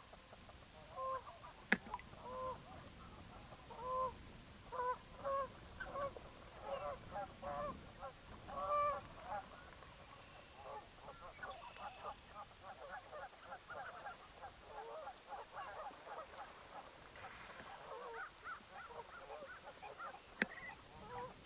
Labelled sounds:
Canvasback (Aythya valisineria)
- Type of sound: song